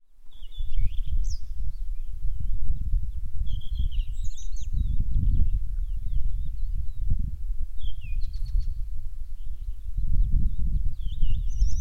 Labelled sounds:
Rufous-tailed Scrub Robin (Cercotrichas galactotes)
- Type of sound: song
- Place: Vedi Springs, Armenia
- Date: 2023-05-14 09:00